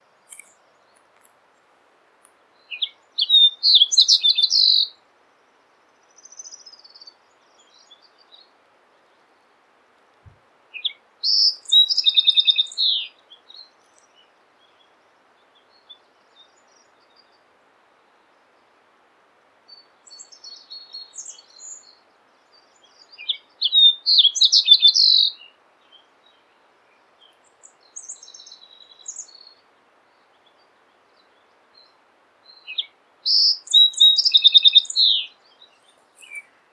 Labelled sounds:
Thick-billed Fox Sparrow (Passerella megarhyncha)
- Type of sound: song
- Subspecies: megarhyncha
- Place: Big Pine Canyon, Inyo County, California, United States
- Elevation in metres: 2300
- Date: 2020-06-02 10:30